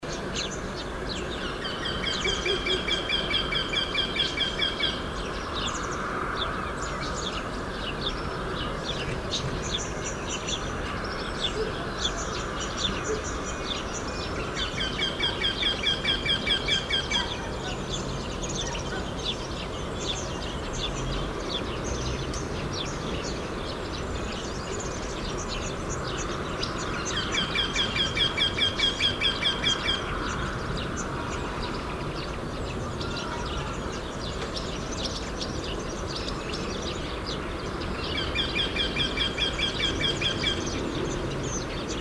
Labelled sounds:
Eurasian Wryneck (Jynx torquilla)
- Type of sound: song
- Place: Palazzolo sull'Oglio, Province of Brescia, Lombardy, Italy
- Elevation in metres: 180
- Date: 2013-04-24 12:00